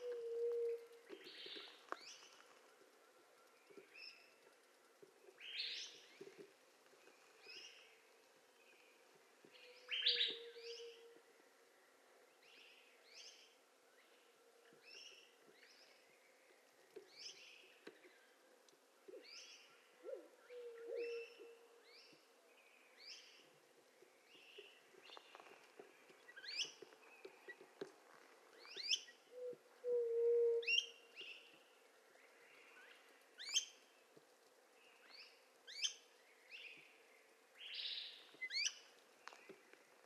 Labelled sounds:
White-tipped Dove (Leptotila verreauxi)
- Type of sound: song